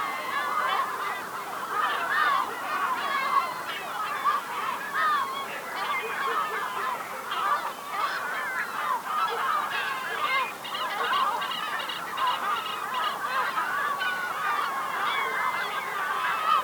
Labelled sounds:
Kelp Gull (Larus dominicanus)